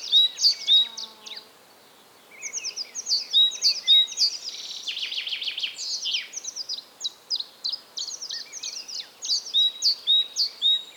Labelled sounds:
Great Tit (Parus major)
- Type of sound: song